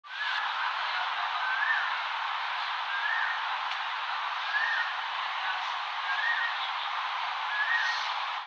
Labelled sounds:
Asian Koel (Eudynamys scolopaceus)
- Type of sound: song
- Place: Jiaoxi Township, Yilan County, Taiwan Province, Taiwan
- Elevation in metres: 0
- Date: 2018-05-04 10:00
- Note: Lowpass Filter + Highpass Filter + Normalization